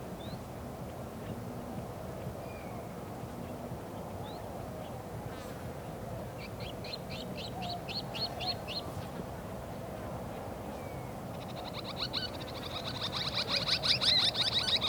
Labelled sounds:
Scissor-tailed Kite (Chelictinia riocourii)